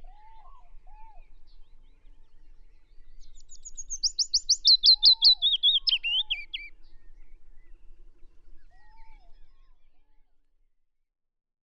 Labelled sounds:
Willow Warbler (Phylloscopus trochilus)
- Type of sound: song